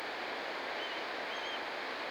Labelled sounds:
Eurasian Oystercatcher (Haematopus ostralegus)
- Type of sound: nocturnal flight call
- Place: Île-de-Sein, Finistère, Bretagne, France
- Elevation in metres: 0
- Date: 2019-10-06 01:00